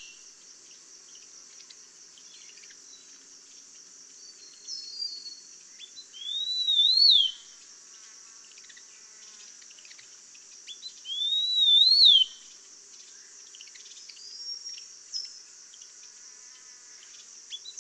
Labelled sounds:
Sunda Bush Warbler (Horornis vulcanius)
- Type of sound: song